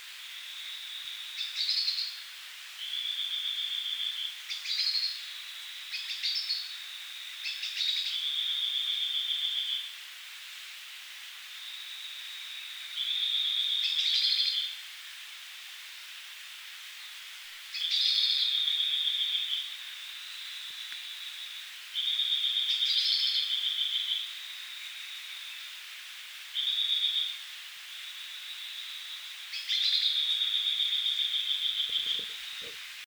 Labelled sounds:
Fork-tailed Tody-Tyrant (Hemitriccus furcatus)
- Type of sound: call